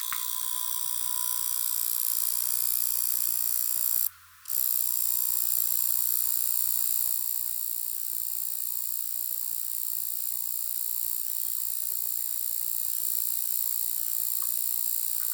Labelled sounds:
Roesel’s Bush-cricket (Roeseliana roeselii)
- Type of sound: calling song
- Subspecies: roeselii
- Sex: male
- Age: adult
- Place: Bayern, Dollnstein bei Eichstätt, Germany
- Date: 1978-08-24 09:00
- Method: studio recording
- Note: Filename: mero7803.wav; tape no.: U6r.; (corrected collection date, was 1978-08-29)